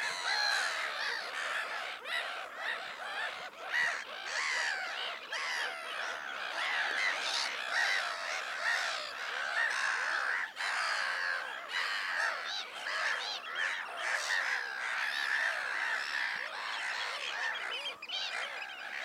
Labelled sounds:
Black-headed Gull (Chroicocephalus ridibundus)
- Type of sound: call